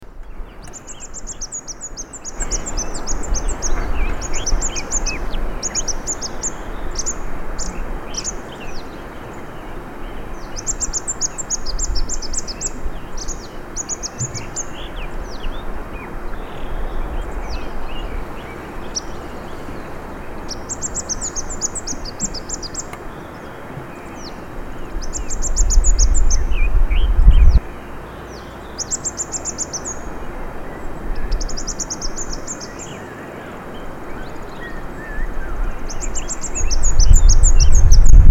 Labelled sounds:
Fire-tailed Sunbird (Aethopyga ignicauda)
- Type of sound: call
- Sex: male
- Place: Sela Pass, Arunachal Pradesh, India
- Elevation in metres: 3100
- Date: 2012-04-19 07:00
- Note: Male singing from top of small coniferous trees on steep slope